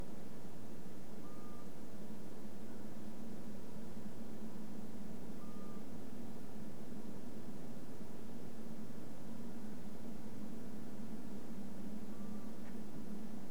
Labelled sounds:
Little Owl (Athene noctua)
- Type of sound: song
- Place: Beaumont-lès-Valence, Drôme, Auvergne-Rhône-Alpes, France
- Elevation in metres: 150
- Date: 2020-03-18 02:02